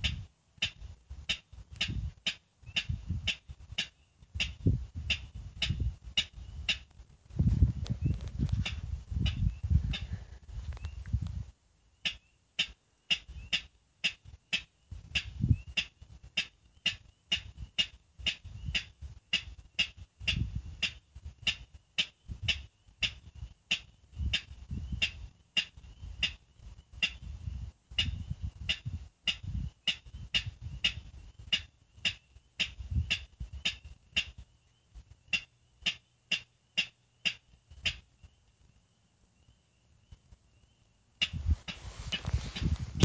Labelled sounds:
King Rail (Rallus elegans)
- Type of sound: call